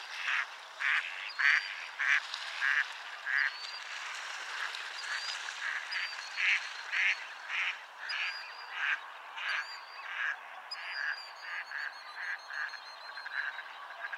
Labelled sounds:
Mexican Duck (Anas diazi)
- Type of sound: alarm call, call
- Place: Parque Estatal Sierra Morelos, Toluca de Lerdo, Toluca, Estado de México, Mexico
- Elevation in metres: 2700
- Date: 2022-02-14 07:30